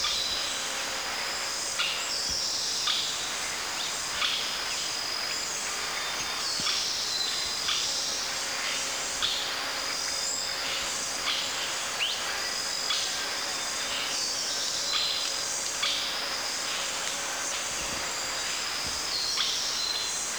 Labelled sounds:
African Goshawk (Accipiter tachiro)
- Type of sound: call
- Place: Ukami Forest, Udzungwa Mts, Iringa Region, Tanzania
- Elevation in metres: 1140
- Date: 2003-02-25
- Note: Feeding party - faint in the background. Slightly edited in Audition